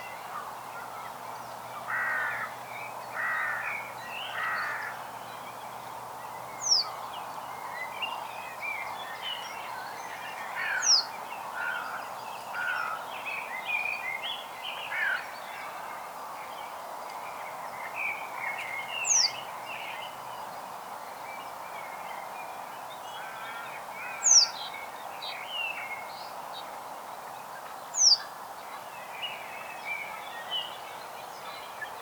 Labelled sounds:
Common Reed Bunting (Emberiza schoeniclus)
- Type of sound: call